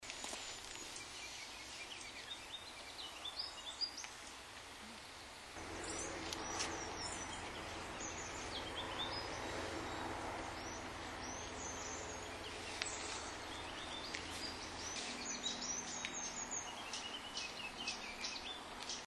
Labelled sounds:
Ruby-crowned Kinglet (Corthylio calendula)
- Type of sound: song
- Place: Swan Lake, Victoria, Vancouver Island, BC, Canada
- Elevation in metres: 60
- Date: 2014-03-23 11:00